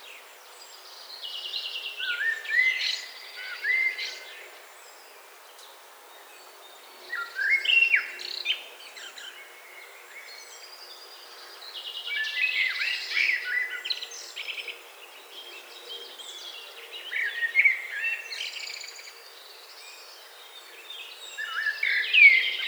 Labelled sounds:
Common Blackbird (Turdus merula)
- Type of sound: song